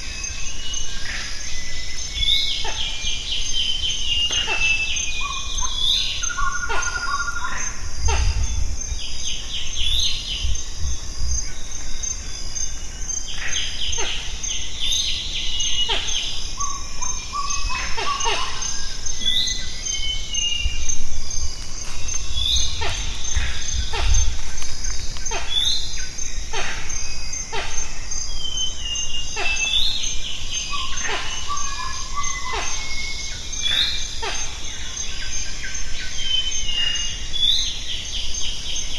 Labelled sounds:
Wrinkled Hornbill (Rhabdotorrhinus corrugatus)
- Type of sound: call